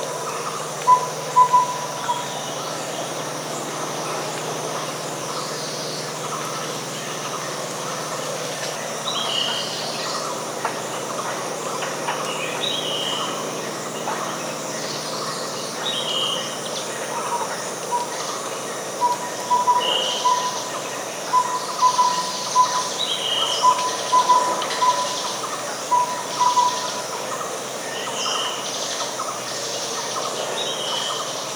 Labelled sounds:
Collared Owlet (Taenioptynx brodiei)
- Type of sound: song